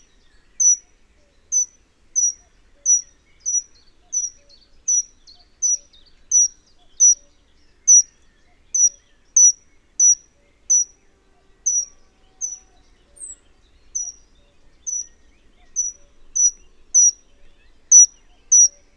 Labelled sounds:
Dunnock (Prunella modularis)
- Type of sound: call
- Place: Melsen, nature reserve "De Putten" East Flanders, Belgium
- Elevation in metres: 10
- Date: 2017-05-20 20:50
- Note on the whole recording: Probably alarm calls of an adult bird, close to the nest